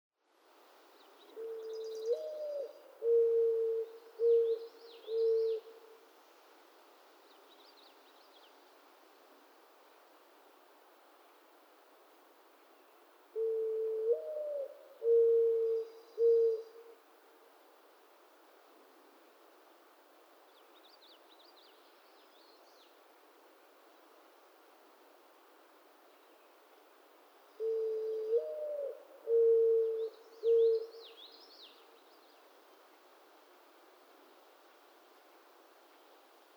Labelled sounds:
Mourning Dove (Zenaida macroura)
- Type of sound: song
- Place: Moosehorn NWR, Edmunds Division, Washington Co, Maine, United States
- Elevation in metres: 20
- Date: 2012-06-07 08:46